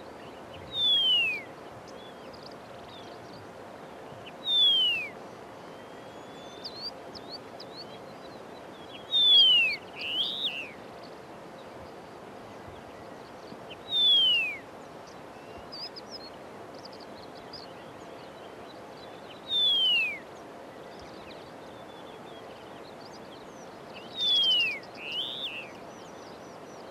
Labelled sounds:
Karoo Long-billed Lark (Certhilauda subcoronata)
- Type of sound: call